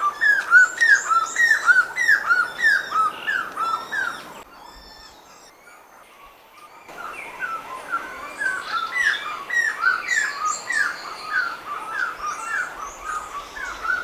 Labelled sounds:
Brown Mesite (Mesitornis unicolor)
- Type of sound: song